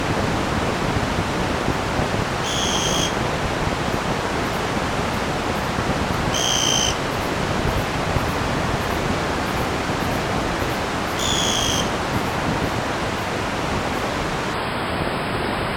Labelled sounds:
Scale-crested Pygmy Tyrant (Lophotriccus pileatus)
- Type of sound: call
- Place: Aguacate, Peru
- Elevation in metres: 1600
- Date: 2016-10-12 10:30